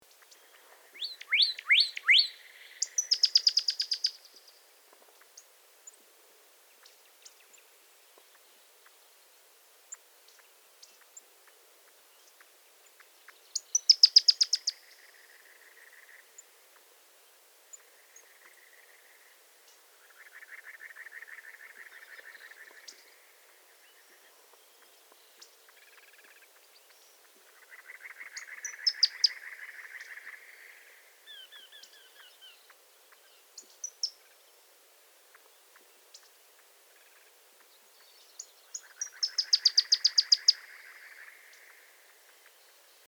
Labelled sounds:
Pyrrhuloxia (Cardinalis sinuatus)
- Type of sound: call, song
- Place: Blue Creek, Big Bend Naitonal Park, Brewster Co., Texas, United States
- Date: 2009-05-17 09:30
- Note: song, chatter calls, and normal calls in this cut